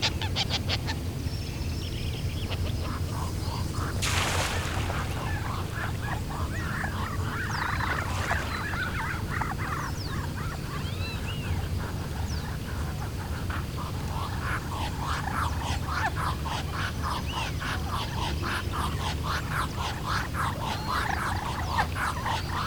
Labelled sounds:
Muscovy Duck (Cairina moschata)
- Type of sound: call